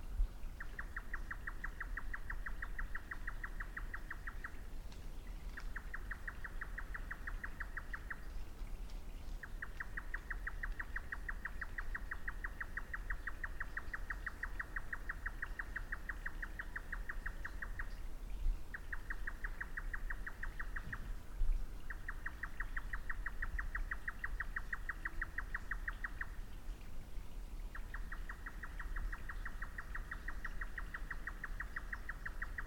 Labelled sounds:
Grey Nightjar (Caprimulgus jotaka)
- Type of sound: song